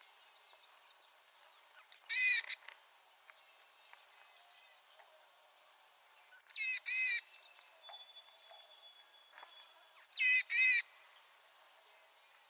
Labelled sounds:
Boreal Chickadee (Poecile hudsonicus)
- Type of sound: call